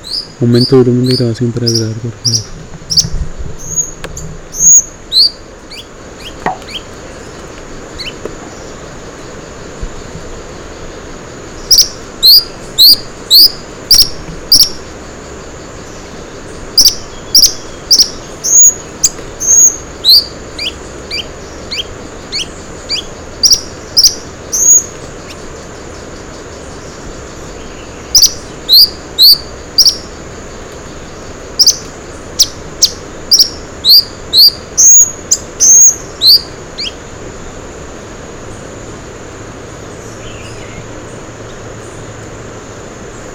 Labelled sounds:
Scaly-breasted Hummingbird (Phaeochroa cuvierii)
- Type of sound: song